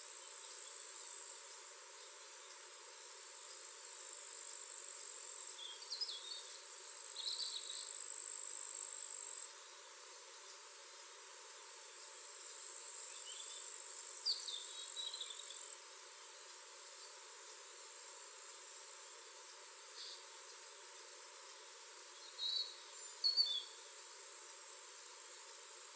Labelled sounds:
European Robin (Erithacus rubecula)
- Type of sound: song